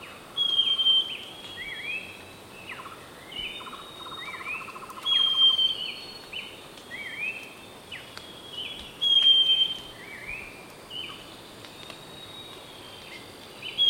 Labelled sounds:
Eyebrowed Wren-Babbler (Napothera epilepidota)